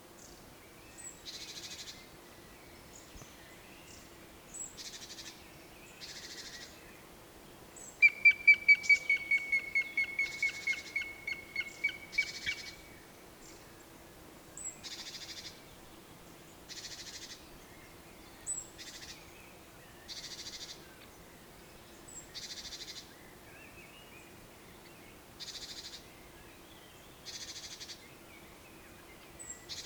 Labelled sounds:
Grey-headed Woodpecker (Picus canus)
- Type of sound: song